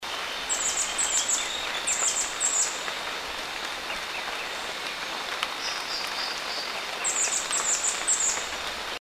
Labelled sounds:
Blue-throated Sapphire (Chlorestes eliciae)
- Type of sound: song
- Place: Las Heliconias Lodge, Volcan Tenorio, Alajuela, Costa Rica
- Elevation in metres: 550
- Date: 2014-01-12 08:30